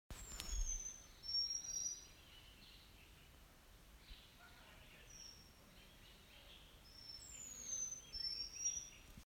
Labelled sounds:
Small Niltava (Niltava macgrigoriae)
- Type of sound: song
- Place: Bangliang Gibbon NNR, Baise, Guangxi, China
- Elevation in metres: 750
- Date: 2023-03-11 16:00